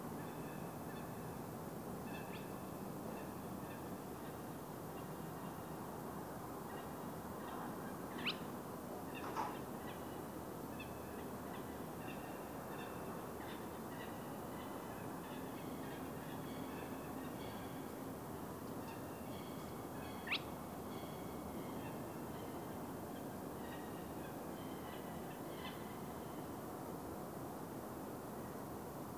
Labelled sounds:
Spotted Crake (Porzana porzana)
- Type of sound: flight call, nocturnal flight call
- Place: Arnhem, Arnhem, Gelderland, Netherlands
- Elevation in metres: 10
- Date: 2018-04-10 00:02